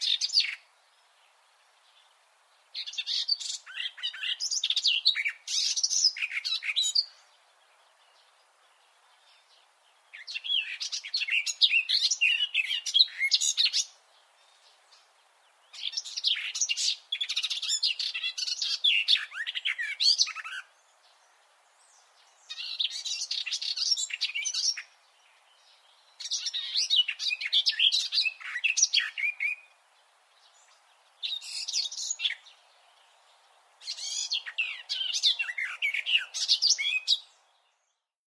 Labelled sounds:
Garden Warbler (Sylvia borin)
- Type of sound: song